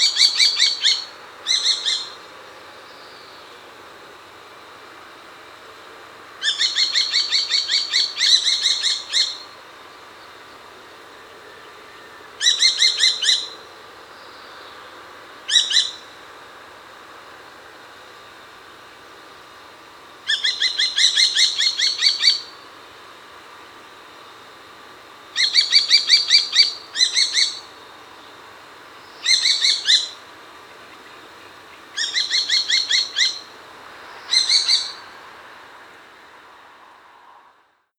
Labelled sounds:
Common Kestrel (Falco tinnunculus)
- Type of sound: call